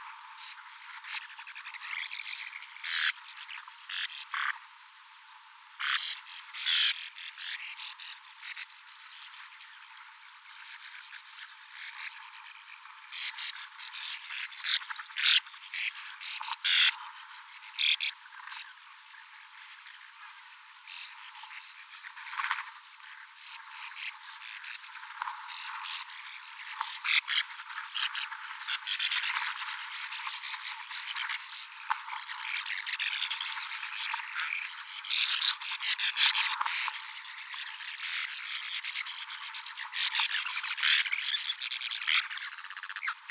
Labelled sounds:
Pale Martin (Riparia diluta)